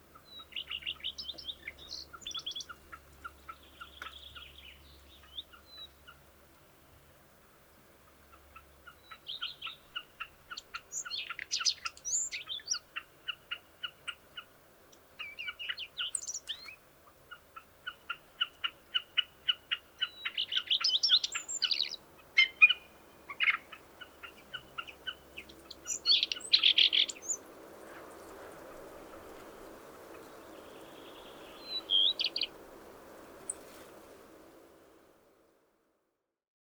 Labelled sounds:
Northern Wheatear (Oenanthe oenanthe)
- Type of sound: song